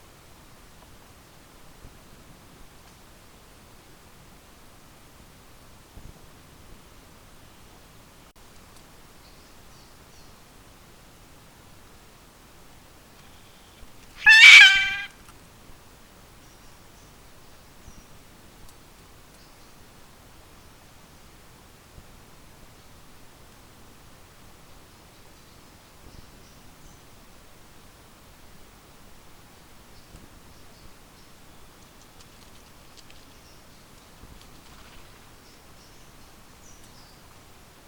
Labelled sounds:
Vogelkop Bowerbird (Amblyornis inornata)
- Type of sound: call